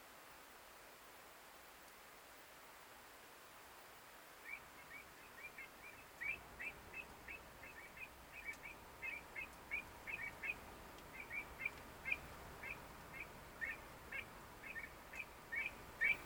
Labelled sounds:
Pied Avocet (Recurvirostra avosetta)
- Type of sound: nocturnal flight call